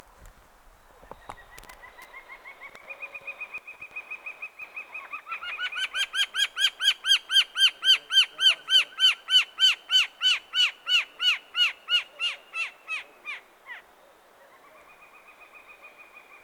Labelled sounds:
Koepcke's Screech Owl (Megascops koepckeae)
- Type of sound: song
- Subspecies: hockingi
- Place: Concepción, Junín, Peru
- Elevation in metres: 2400
- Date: 2018-03-08 21:00